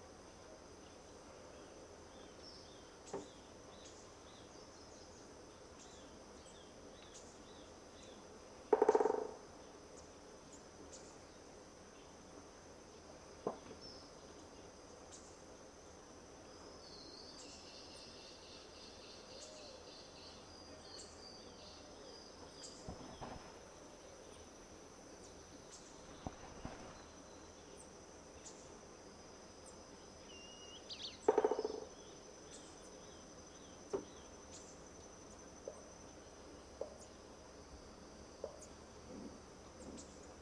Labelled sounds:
Guayaquil Woodpecker (Campephilus gayaquilensis)